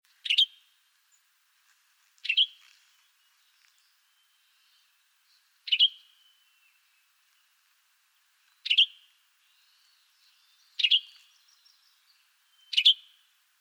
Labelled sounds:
Western Tanager (Piranga ludoviciana)
- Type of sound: vesper calling
- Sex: male
- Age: adult
- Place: West Turkey Creek, Chiricahua Mtns, Cochise County, Arizona, United States
- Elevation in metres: 1900
- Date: 2020-06-30 18:26
- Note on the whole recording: one-year-old male giving vesper calls from a semi-exposed perch 20 m up, a couple of meters below the top of a Douglas Fir; interval shortened at 1:45 from 19:04 hours